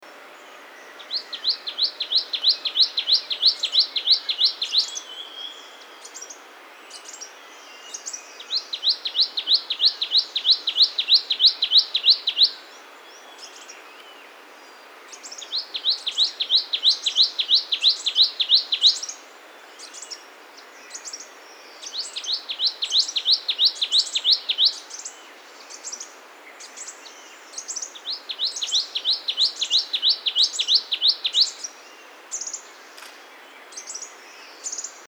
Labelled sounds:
Black-eared Shrike-babbler (Pteruthius melanotis)
- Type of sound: song
- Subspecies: melanotis
- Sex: male
- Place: Eaglenest Wildlife Sanctuary, Arunachal Pradesh, India
- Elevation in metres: 1500
- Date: 2013-04-26 14:52